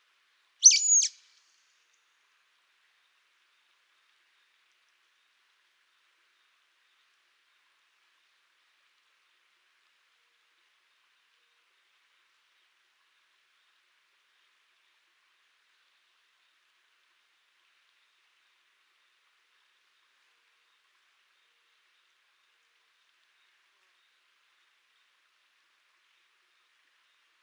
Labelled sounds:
Sulphur-bellied Flycatcher (Myiodynastes luteiventris)